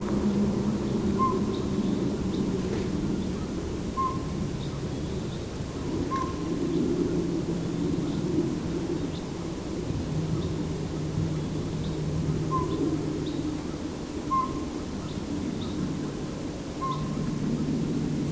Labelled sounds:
Northern Pygmy Owl (Glaucidium californicum)
- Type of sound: call
- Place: Buckhorn Campground, San Gabriel Mountains, Los Angeles County, California, United States
- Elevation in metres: 2000
- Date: 2016-07-20 19:47